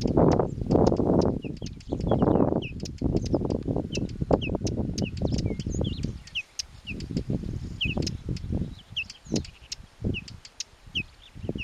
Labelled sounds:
Whinchat (Saxicola rubetra)
- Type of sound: song